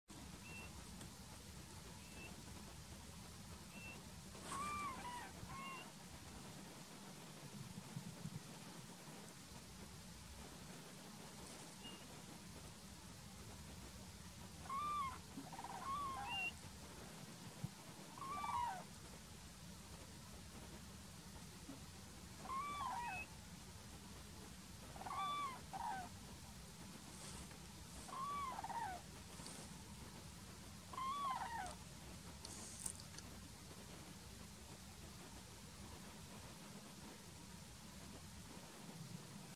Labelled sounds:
European Golden Plover (Pluvialis apricaria)
- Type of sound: flight call
- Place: Gmina Nakło nad Notecią, Powiat nakielski, Kujawsko-Pomorskie, Poland
- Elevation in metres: 50
- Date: 2020-11-08 12:30
- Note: Who calls on the fly? A voice similar to Numenius. Crane in the background